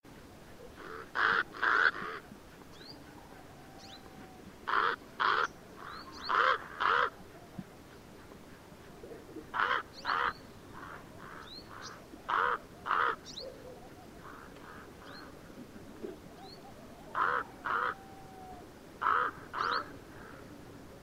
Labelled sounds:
Brown-necked Raven (Corvus ruficollis)
- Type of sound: call
- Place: Yanqul, Oman
- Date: 2010-01-04 09:50
- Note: Two birds flying by